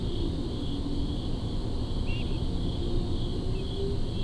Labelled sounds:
Rose-breasted Grosbeak (Pheucticus ludovicianus)
- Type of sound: nocturnal flight call
- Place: Elkins Park, PA, United States
- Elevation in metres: 60
- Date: 2023-09-20 02:42